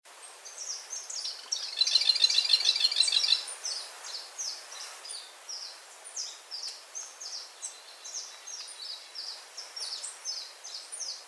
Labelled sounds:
Scarlet-bellied Mountain Tanager (Anisognathus igniventris)
- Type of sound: song
- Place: Distrito Metropolitano de Quito, Pichincha, Ecuador
- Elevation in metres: 3500
- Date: 2012-12-30 11:30